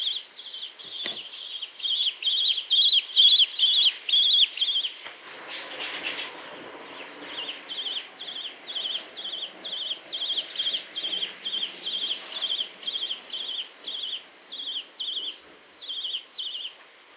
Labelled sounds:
Lesser Kestrel (Falco naumanni)
- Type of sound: begging call, call
- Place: Saint-Pons-de-Mauchiens, Hérault, Occitanie, France
- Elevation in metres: 90
- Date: 2017-07-02 09:00